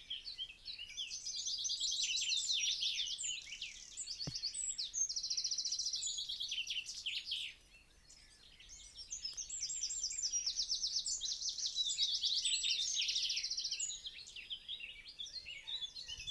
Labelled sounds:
Common Chaffinch (Fringilla coelebs)
- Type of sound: song